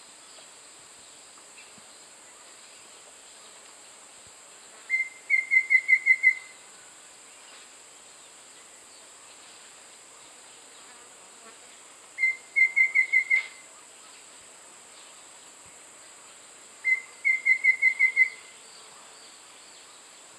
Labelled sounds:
Golden Babbler (Cyanoderma chrysaeum)
- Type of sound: song